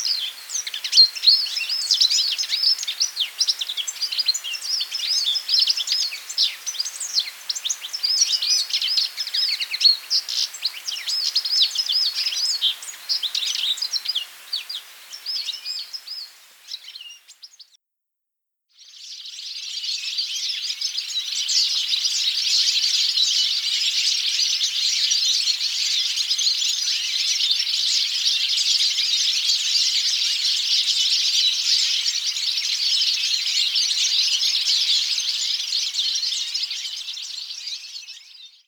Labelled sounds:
European Goldfinch (Carduelis carduelis)
- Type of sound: song